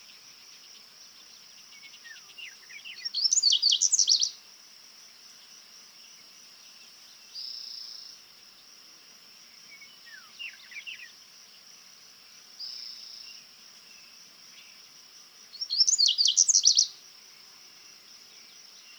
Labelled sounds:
Lazuli Bunting (Passerina amoena)
- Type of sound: song